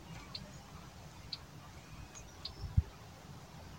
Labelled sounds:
Bearded Reedling (Panurus biarmicus)
- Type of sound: alarm call
- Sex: male
- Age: adult
- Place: Brodski Stupnik, Općina Brodski Stupnik, Brodsko-posavska županija, Croatia
- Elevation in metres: 80
- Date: 2021-10-18 13:00
- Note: same bird as XC681221